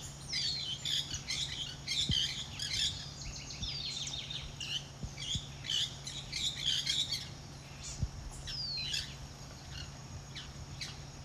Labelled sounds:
Maroon-tailed Parakeet (Pyrrhura melanura)
- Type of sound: call